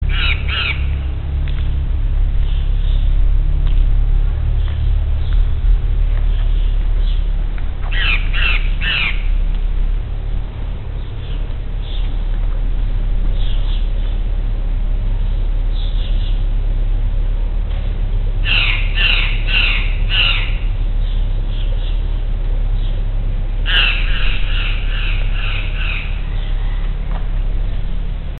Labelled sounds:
Curl-crested Jay (Cyanocorax cristatellus)
- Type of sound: call
- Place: Morada da Ganja, Barra Mansa, Rio de janeiro, Brazil
- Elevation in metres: 426
- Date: 2009-01-31 7:30